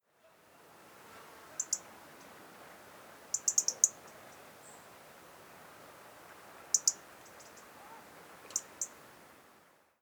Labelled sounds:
European Robin (Erithacus rubecula)
- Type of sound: call
- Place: Iles du Frioul, Marseille, Bouches-du-Rhône, Provence-Alpes-Côte d'Azur, France
- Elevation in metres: 10
- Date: 2015-10-17 11:40
- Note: Wintering bird. High pass filter (1000Hz, 6dB)